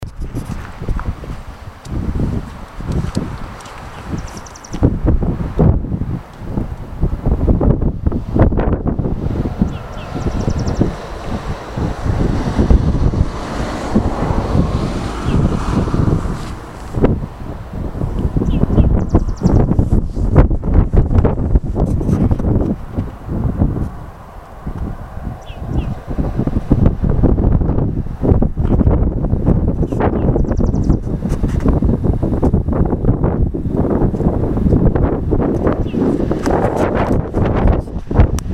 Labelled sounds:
Spotted Towhee (Pipilo maculatus)
- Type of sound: song
- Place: Arizona (near Grand Canyon Village), Coconino County, Arizona, United States
- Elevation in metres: 2200
- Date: 2017-05-13 09:28
- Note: Singing from dry brushy edge between road and steep canyon